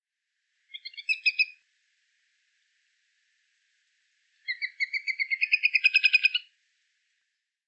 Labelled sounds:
Little Grebe (Tachybaptus ruficollis)
- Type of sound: call
- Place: Vogelschutzgebiet Heisinger Bogen, Essen, Nordrhein-Westfalen, Germany
- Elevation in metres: 60
- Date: 2014-11-23 16:16